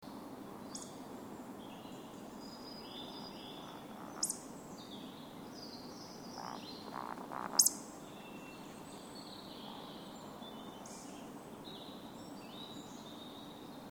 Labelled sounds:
Eurasian Woodcock (Scolopax rusticola)
- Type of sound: song
- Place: Nuenens Broek, Nuenen, Netherlands
- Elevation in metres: 15
- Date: 2007-04-25 23:00